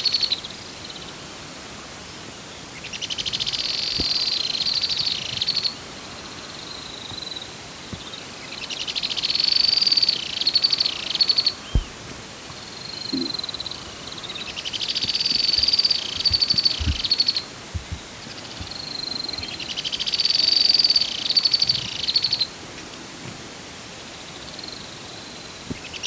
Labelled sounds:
Rusty-vented Canastero (Asthenes dorbignyi)
- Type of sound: dawnsong